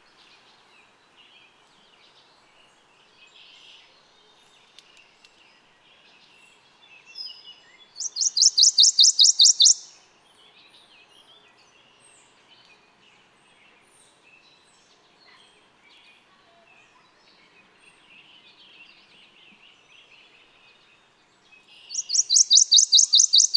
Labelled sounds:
Prothonotary Warbler (Protonotaria citrea)